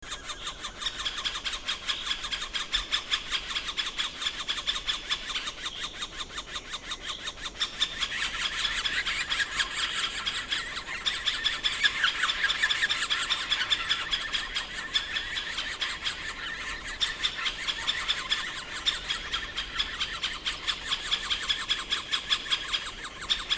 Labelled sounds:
Middle Spotted Woodpecker (Dendrocoptes medius)
- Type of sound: alarm call, begging call
- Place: Gmina Białowieża, Hajnówka County, Podlaskie Voivodeship, Poland
- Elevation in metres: 160
- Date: 2007-06-07 17:30